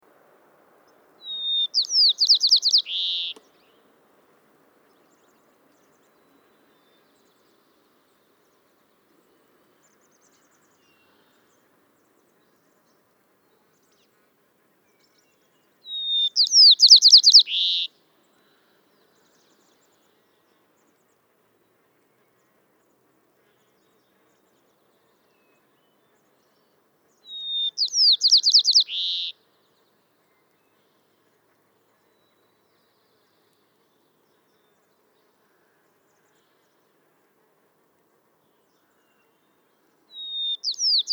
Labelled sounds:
White-crowned Sparrow (Zonotrichia leucophrys)
- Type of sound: song
- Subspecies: nuttalli
- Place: Little River, Mendocino County, California, United States
- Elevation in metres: 180
- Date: 2015-07-11 08:34